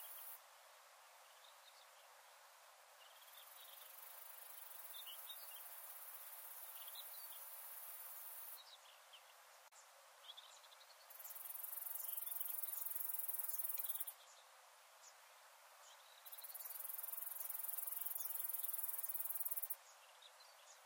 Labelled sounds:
Rufous-tailed Scrub Robin (Cercotrichas galactotes)